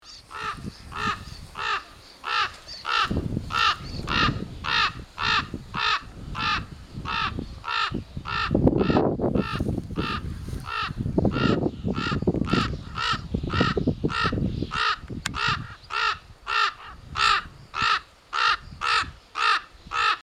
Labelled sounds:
Northern Raven (Corvus corax)
- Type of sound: call
- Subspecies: corax
- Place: Toky, Pidvolochys'kyi district, Ternopil's'ka oblast, Ukraine
- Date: 2017-05-28 11:44